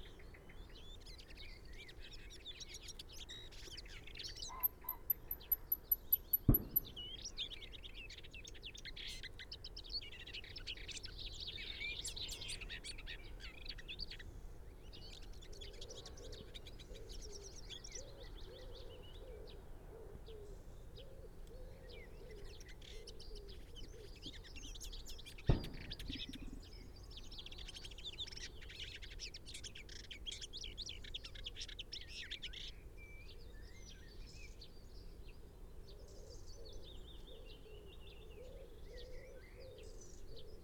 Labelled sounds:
Lesser Whitethroat (Curruca curruca)
- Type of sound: song